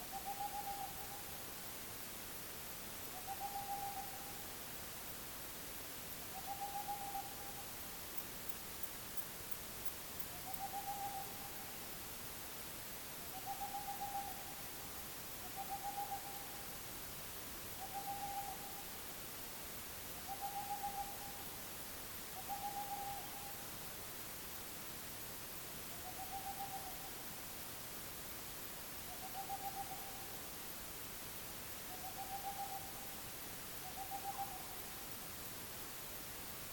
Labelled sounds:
Boreal Owl (Aegolius funereus)
- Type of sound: song